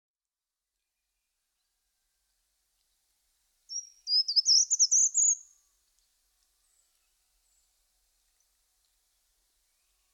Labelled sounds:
Short-toed Treecreeper (Certhia brachydactyla)
- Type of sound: call, song
- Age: adult
- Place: La Moraña (near Moraleja de Matacabras), Ávila, Castilla y León, Spain
- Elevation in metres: 800
- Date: 2021-02-07 11:30
- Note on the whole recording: Bird looking for food climbing up the branches of a pine tree. Habitat: mixed island forest of Pinus pinea and Quercus ilex